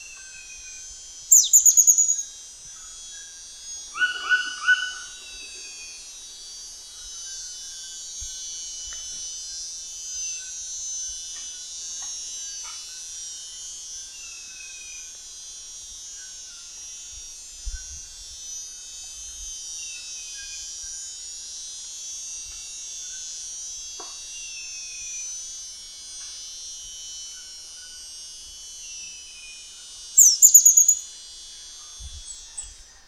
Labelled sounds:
White-throated Manakin (Corapipo gutturalis)
- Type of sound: song
- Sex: female
- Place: Caracaraí, Roraima, Brazil
- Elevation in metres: 100
- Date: 2016-01-22 08:00